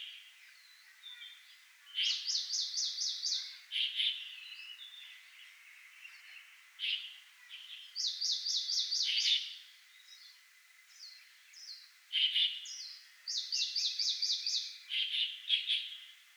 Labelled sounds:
Japanese Tit (Parus minor)
- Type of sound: song